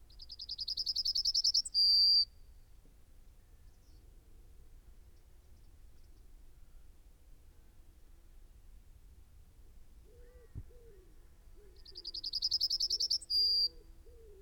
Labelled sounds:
Yellowhammer (Emberiza citrinella)
- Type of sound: song